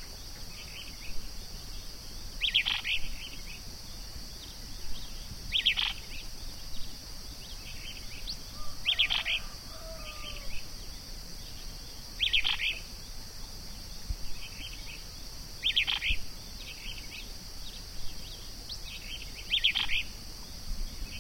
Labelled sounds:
Small-billed Elaenia (Elaenia parvirostris)
- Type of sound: song